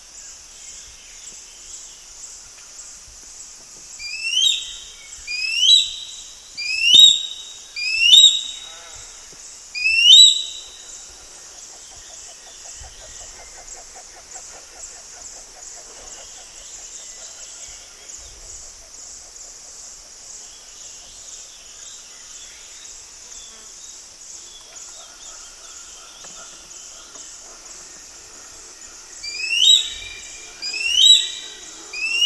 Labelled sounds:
Variable Goshawk (Accipiter hiogaster)
- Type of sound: call
- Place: Weda, Central Halmahera, North Maluku, Indonesia
- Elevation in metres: 80
- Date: 2015-10-25 09:30